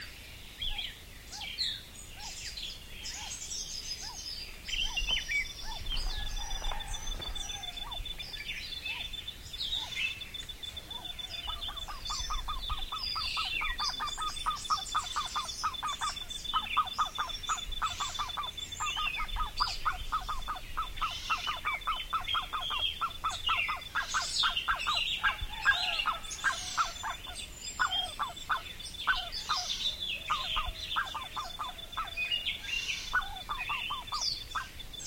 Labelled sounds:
Band-tailed Guan (Penelope argyrotis)
- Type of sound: call
- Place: Ocaña, Agua de la Virgen, Cerro de la virgen, Norte de Santander, Colombia
- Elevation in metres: 1600
- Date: 2005-07-28 5:25
- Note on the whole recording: Tambien hay una mirla que podria ser un turdus